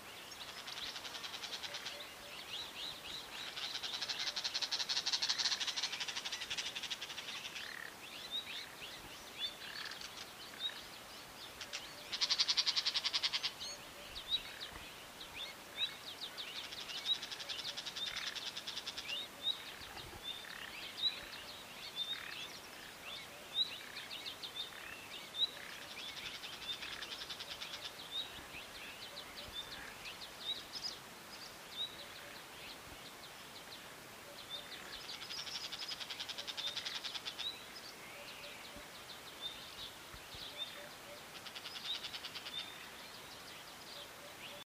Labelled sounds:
Woodchat Shrike (Lanius senator)
- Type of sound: alarm call